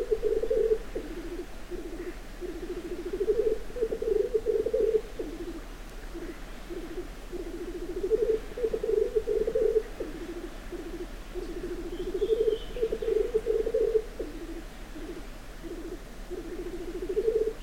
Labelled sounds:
Black Grouse (Lyrurus tetrix)